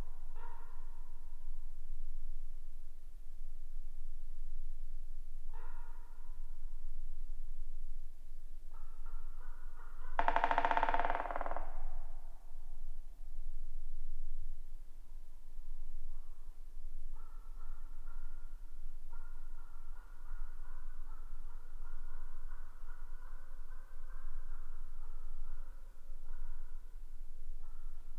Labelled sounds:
White-backed Woodpecker (Dendrocopos leucotos)
- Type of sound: drumming